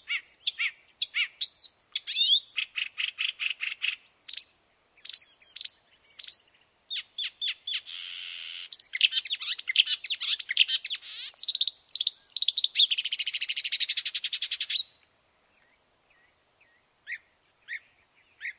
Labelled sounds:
Marsh Warbler (Acrocephalus palustris)